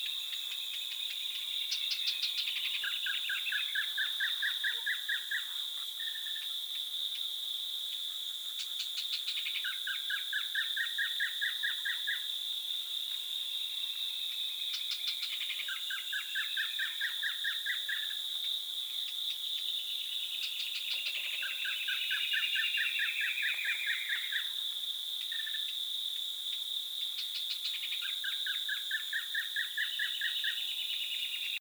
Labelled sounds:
Chattering Gnatwren (Ramphocaenus sticturus)